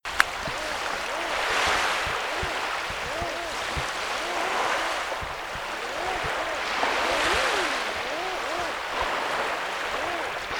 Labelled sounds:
Common Eider (Somateria mollissima)
- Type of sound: song
- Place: Gedser Odde, Gedser Point, most southern point of Scandinavia, Denmark
- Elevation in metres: 0
- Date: 2014-05-03 05:33
- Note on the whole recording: Five males and a single female - males calling and sings also fine display. Noisy waves